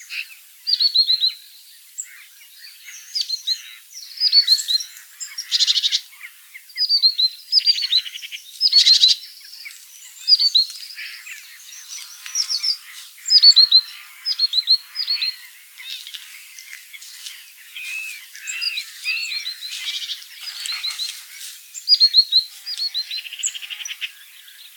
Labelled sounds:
Great Tit (Parus major)
- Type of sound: call
- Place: Vauvert, Gard, Occitanie, France
- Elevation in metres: 0
- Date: 2017-03-08 07:00
- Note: Imitating Tringa shorebirds